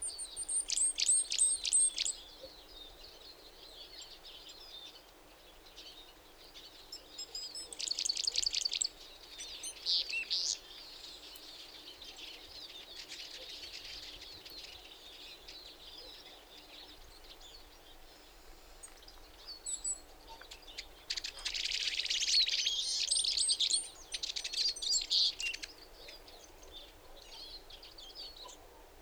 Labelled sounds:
Willow Tit (Poecile montanus)